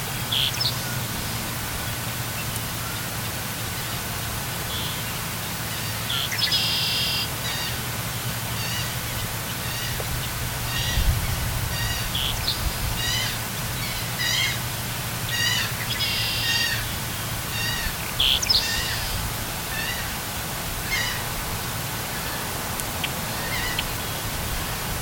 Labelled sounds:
Seaside Sparrow (Ammospiza maritima)
- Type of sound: song
- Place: South Amboy, Middlesex County, New Jersey, United States
- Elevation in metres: 0
- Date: 2020-05-22 08:30
- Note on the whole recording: Raritan Bay Waterfront Park